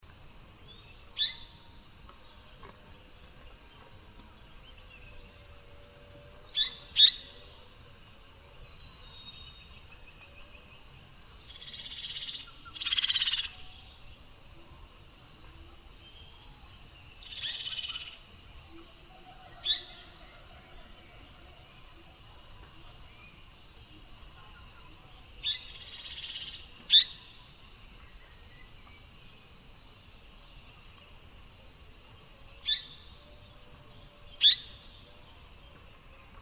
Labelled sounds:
Rufous-bellied Swallow (Cecropis badia)
- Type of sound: call
- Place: The Gap, Selangor, Malaysia
- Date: 2010-06-07 9:10
- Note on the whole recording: Three individuals on the road in front of the Gap Resthouse. Both 'trrrr' and 'weep' calls are from the swallow. Car passing by at end of recording